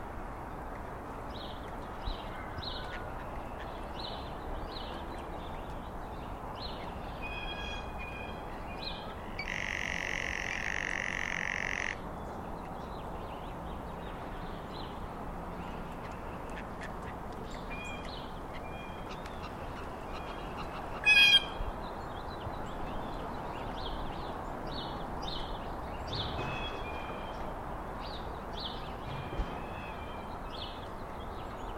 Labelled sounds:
Blue Jay (Cyanocitta cristata)
- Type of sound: rattle
- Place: Saskatoon, Division No. 11, Saskatchewan, Canada
- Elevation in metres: 500
- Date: 2016-03-08 12:15
- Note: Modifications: None Three BLJA in bare deciduous tree. Recorded with Sennheiser ME66 /K6 and Olympus LS-14